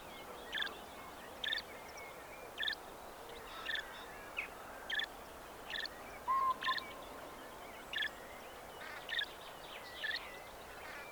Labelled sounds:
Great Grey Shrike (Lanius excubitor)